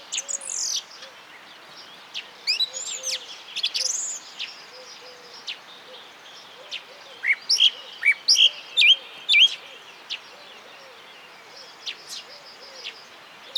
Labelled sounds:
Song Thrush (Turdus philomelos)
- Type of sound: song